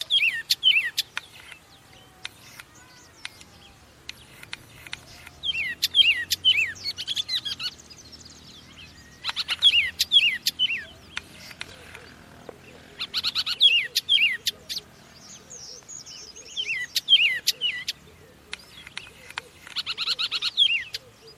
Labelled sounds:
Little Rock Thrush (Monticola rufocinereus)
- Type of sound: song
- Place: Oldonyosambu, Arusha, Tanzania
- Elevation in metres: 1800
- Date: 2021-11-02 8:20